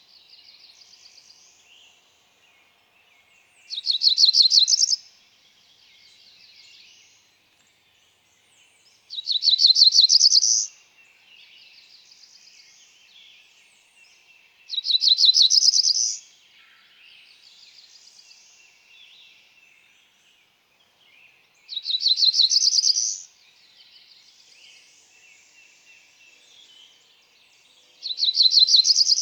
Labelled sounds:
Cerulean Warbler (Setophaga cerulea)